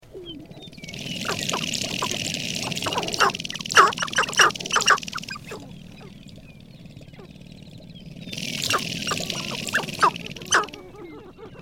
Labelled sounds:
Sharp-tailed Grouse (Tympanuchus phasianellus)
- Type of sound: lekking
- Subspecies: columbianus
- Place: Trapper Mine, Moffat Co., Colorado, United States
- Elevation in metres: 1840
- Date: 2011-05-03 06:30
- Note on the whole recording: Lekking sounds from multiple birds; the most prominent sound in this cuts is the rapid vibrating sound given when birds would stamp their feet and rattle their tail while dancing around. This bout given when a female walked through the lek, and the dancing was synchronized between mutiple males. Various other vocal sounds from the grouse audible in this cut